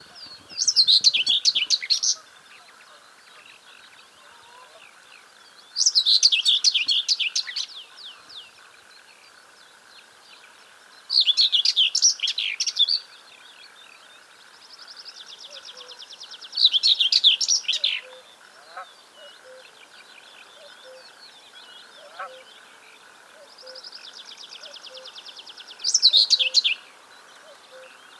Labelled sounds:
Common Whitethroat (Curruca communis)
- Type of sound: song
- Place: Kalmthout, Antwerpen, Vlaanderen, Belgium
- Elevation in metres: 20
- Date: 2021-05-11 00:00